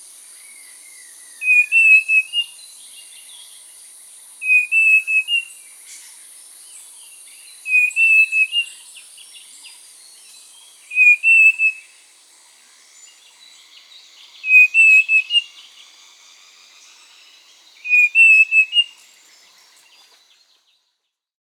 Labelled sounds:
Large Niltava (Niltava grandis)
- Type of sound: song